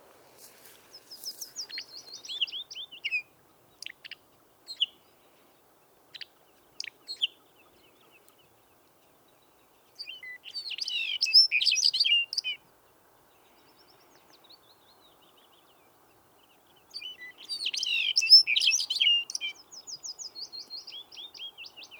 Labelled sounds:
Lapland Longspur (Calcarius lapponicus)
- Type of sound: song
- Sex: male
- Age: adult
- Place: Folldal, Hedmark, Norway
- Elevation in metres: 900
- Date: 2023-06-03 12:54